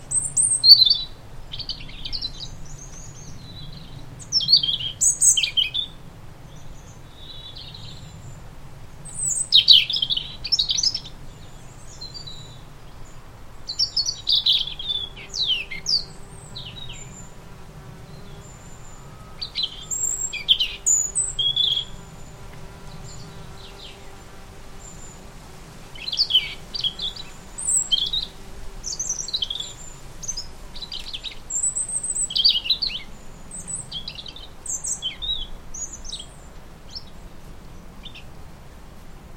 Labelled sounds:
European Robin (Erithacus rubecula)